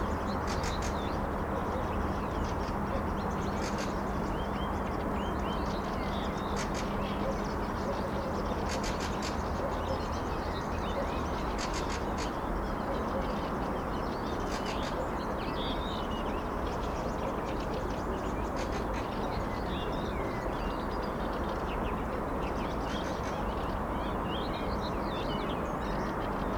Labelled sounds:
Fieldfare (Turdus pilaris)